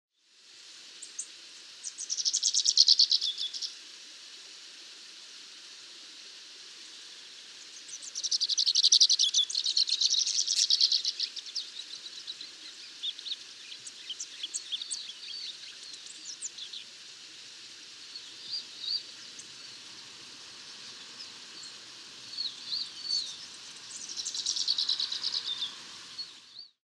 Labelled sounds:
Greenish Yellow Finch (Sicalis olivascens)
- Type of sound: song
- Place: Beyond El Infiernillo pass between Tafi del Valle and Amaicha del Valle, Tucuman, Argentina
- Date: 2013-10-13 08:00